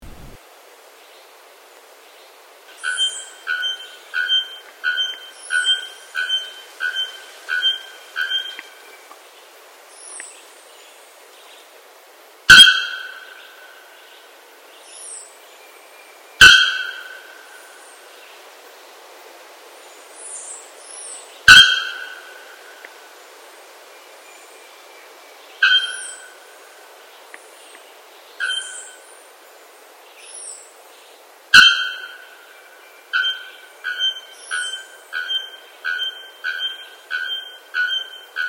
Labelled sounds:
Bare-throated Bellbird (Procnias nudicollis)
- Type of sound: song
- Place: Parque Estadual Itaberaba - Guarulhos, SP, Brazil
- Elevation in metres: 1050
- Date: 2010-01-25 08:20
- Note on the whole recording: male; endangered bird